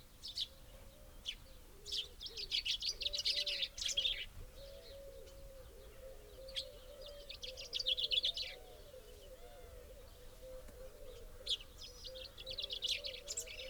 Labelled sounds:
Common Chaffinch (Fringilla coelebs)
- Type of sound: subsong